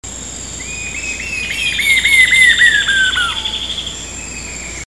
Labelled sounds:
Amazonian Barred Woodcreeper (Dendrocolaptes certhia)
- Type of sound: duet?
- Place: Bakhuys mountains, Suriname